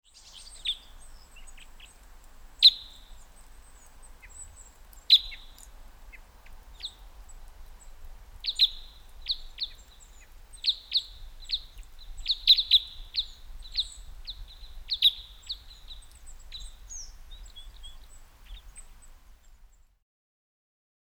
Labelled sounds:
Red Crossbill (Loxia curvirostra)
- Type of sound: flight call
- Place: Gmina Lipowiec Kościelny, mławski, mazowieckie, Poland
- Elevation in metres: 170
- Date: 2017-01-21 09:30